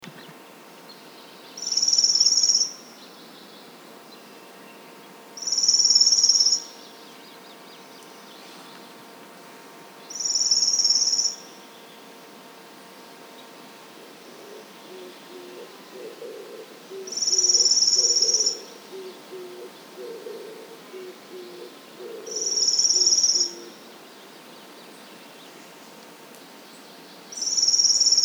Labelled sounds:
Pale-legged Leaf Warbler (Phylloscopus tenellipes)
- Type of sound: song
- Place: Maoershan (nr Forest Research Station), Heilongjiang Province, China
- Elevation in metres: 360
- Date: 2012-07-13 05:20
- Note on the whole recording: This is almost certainly the same bird as on XC114562. It was singing from tall mainly willow or willow-like trees within an overgrown man-made pond. The entire area was very swampy, with shallow flooded areas, grasses and herbs below the trees, as well as scattered bushes